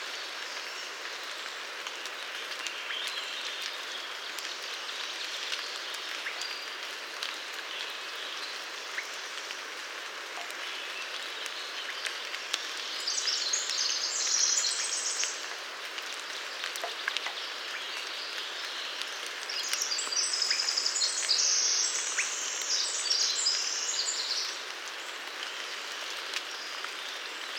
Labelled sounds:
Swainson's Thrush (Catharus ustulatus)
- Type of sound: call